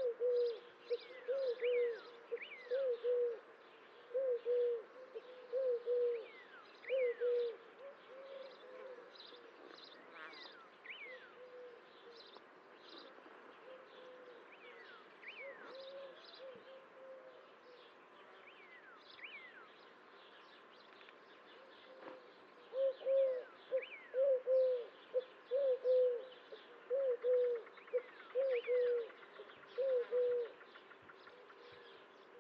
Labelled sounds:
Eurasian Collared Dove (Streptopelia decaocto)